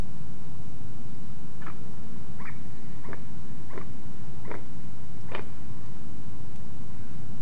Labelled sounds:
Mute Swan (Cygnus olor)
- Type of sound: call
- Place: Ireland (near Cobh), Cork, County Cork, Ireland
- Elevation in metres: 30
- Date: 2021-03-14 3:00